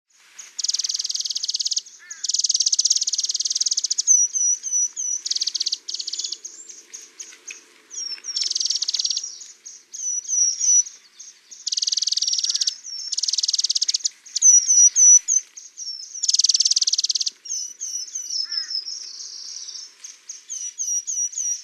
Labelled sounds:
Brown-throated Fulvetta (Fulvetta ludlowi)